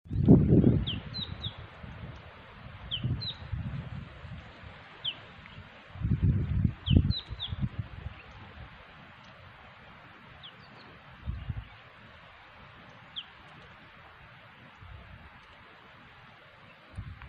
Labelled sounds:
Scarlet-chested Sunbird (Chalcomitra senegalensis)
- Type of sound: call
- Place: Rombo near Lemong'o Kajiado County, Kenya
- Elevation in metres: 1200
- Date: 2020-08-10 12:17
- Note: bird feeding on nector